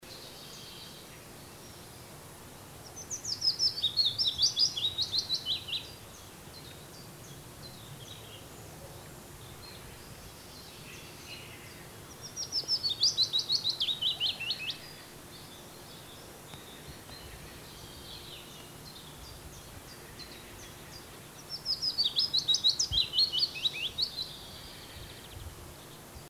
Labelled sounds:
Willow Warbler (Phylloscopus trochilus)
- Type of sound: song
- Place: Sweden Hallands Väderö, Sweden
- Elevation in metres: 10
- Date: 2011-05-04 10:45